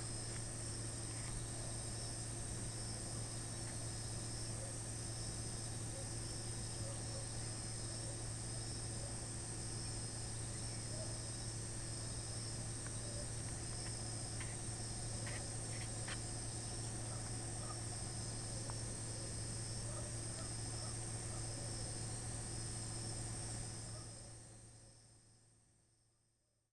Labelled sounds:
Middle American Screech Owl (Megascops guatemalae)
- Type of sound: song